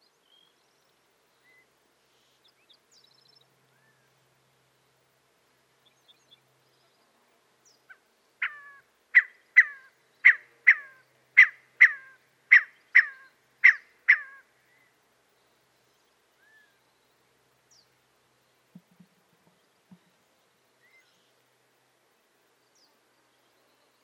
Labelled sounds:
Scaled Quail (Callipepla squamata)